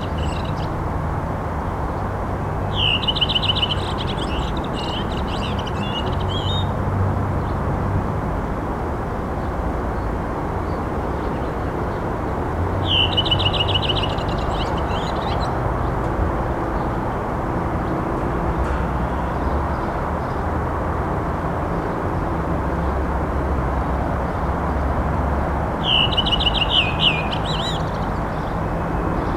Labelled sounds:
Redwing (Turdus iliacus)
- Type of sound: song